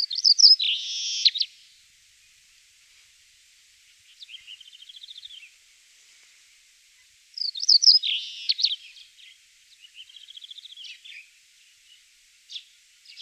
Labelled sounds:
Paramo Pipit (Anthus bogotensis)
- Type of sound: song